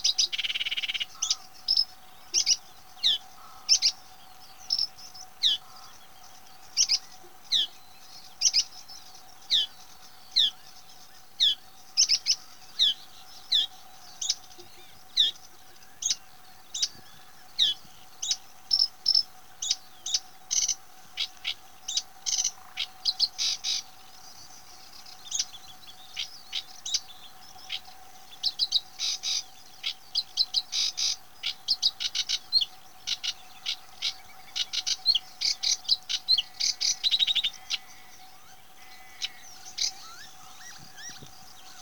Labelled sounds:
Sedge Warbler (Acrocephalus schoenobaenus)